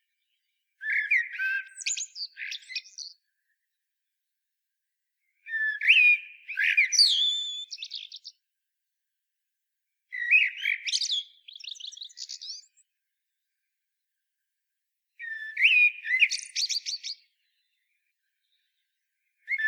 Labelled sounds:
Common Blackbird (Turdus merula)
- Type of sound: song